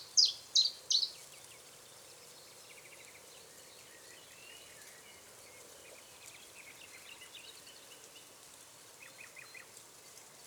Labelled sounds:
Common Chiffchaff (Phylloscopus collybita)
- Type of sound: song